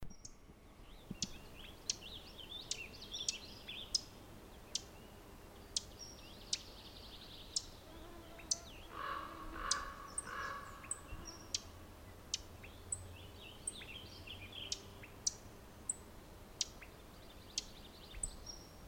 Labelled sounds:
Lincoln's Sparrow (Melospiza lincolnii)
- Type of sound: call
- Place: Logging Creek Area GNP, Flathead County, Montana, United States
- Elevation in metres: 1000
- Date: 2016-06-18 13:19